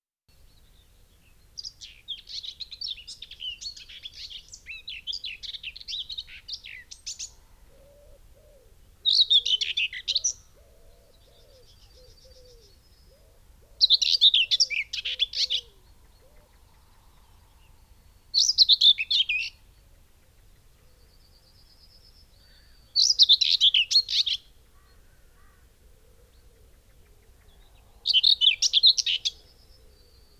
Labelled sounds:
Common Whitethroat (Curruca communis)
- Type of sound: call, song
- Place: Ryedale District (near Helperthorpe), North Yorkshire, England, United Kingdom
- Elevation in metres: 80
- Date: 2014-06-30 05:20